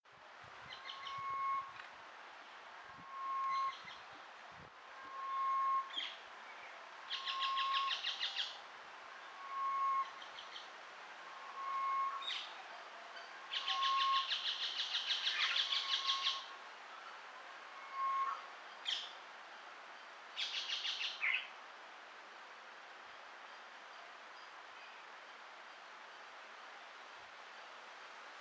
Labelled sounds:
Grey-headed Bushshrike (Malaconotus blanchoti)
- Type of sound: song
- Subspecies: blanchoti
- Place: Le Firdou, Kolda, Casamance, Senegal
- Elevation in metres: 10
- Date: 2017-05-18 18:00